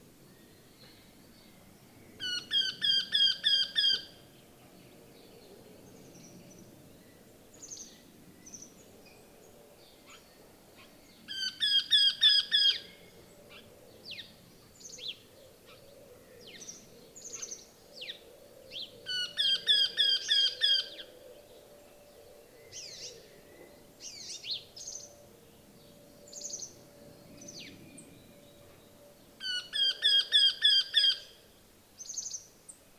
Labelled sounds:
Eurasian Wryneck (Jynx torquilla)
- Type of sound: song
- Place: Alt Camp (near Querol), Tarragona, Cataluña, Spain
- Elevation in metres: 500
- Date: 2023-03-23 08:30